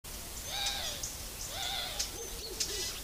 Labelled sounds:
Eurasian Collared Dove (Streptopelia decaocto)
- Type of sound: flight call
- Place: lora del río, sevilla, andalucía, Spain
- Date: 2015-12-05